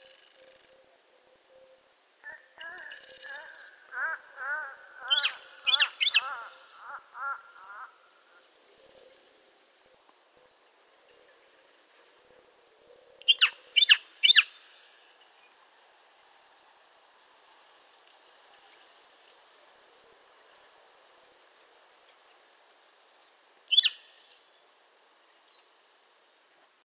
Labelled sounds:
Great-tailed Grackle (Quiscalus mexicanus)